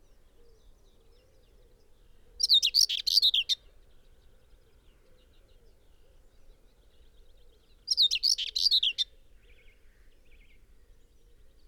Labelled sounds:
Common Whitethroat (Curruca communis)
- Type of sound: song